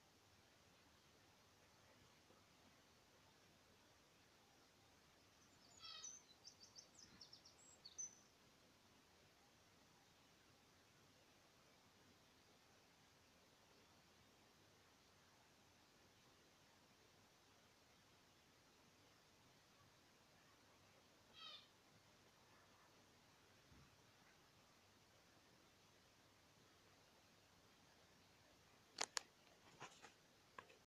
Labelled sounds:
Eurasian Wren (Troglodytes troglodytes)